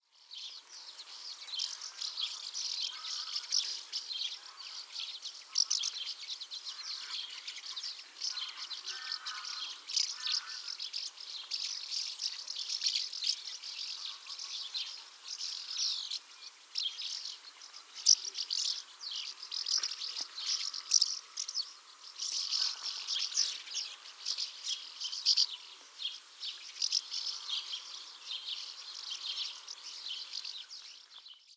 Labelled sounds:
Sand Martin (Riparia riparia)
- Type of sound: call
- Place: Werkendam, Werkendam, Noord-Brabant, Netherlands
- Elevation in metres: 10
- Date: 2017-07-13 20:00